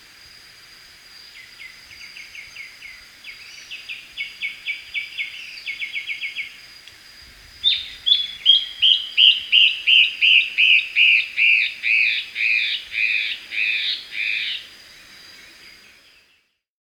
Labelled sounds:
Yellow-browed Antbird (Hypocnemis hypoxantha)
- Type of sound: song